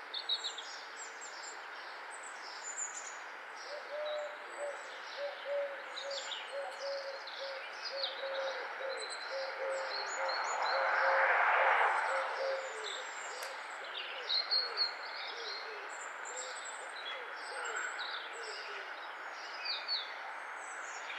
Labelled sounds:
European Green Woodpecker (Picus viridis)